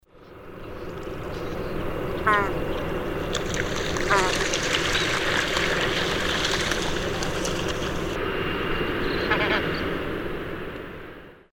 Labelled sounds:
Chilean Flamingo (Phoenicopterus chilensis)
- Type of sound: call
- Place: Guayas: "Ecuasal", near Salinas, Santa Elena Peninsula, Ecuador
- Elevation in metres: 10